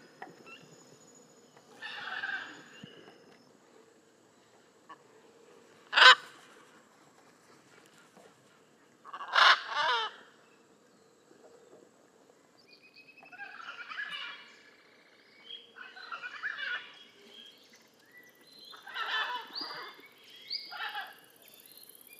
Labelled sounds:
Blue-and-yellow Macaw (Ara ararauna)
- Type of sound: call